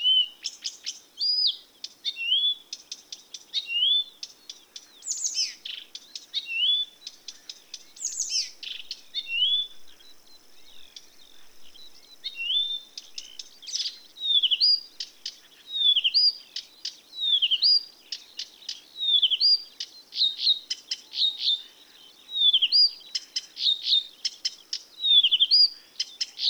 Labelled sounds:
Blyth's Reed Warbler (Acrocephalus dumetorum)